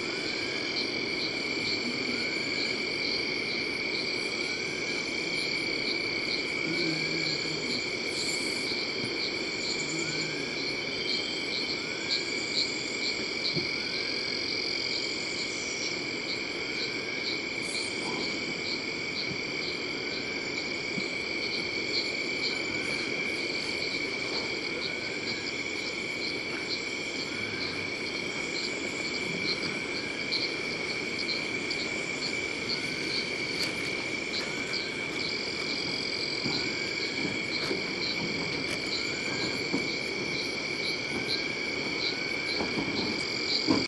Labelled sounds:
Greater Sooty Owl (Tyto tenebricosa)
- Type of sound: song